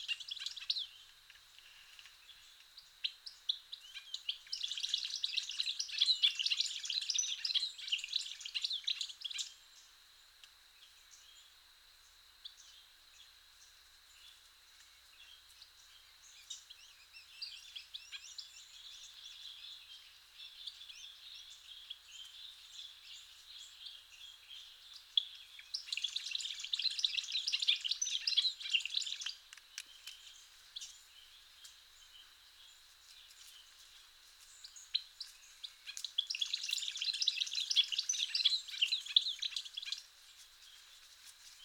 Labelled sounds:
Elegant Euphonia (Chlorophonia elegantissima)
- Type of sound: song